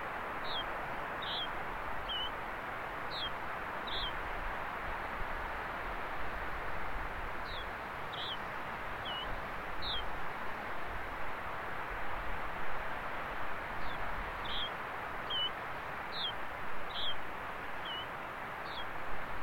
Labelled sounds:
Yellow-bridled Finch (Melanodera xanthogramma)
- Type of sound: song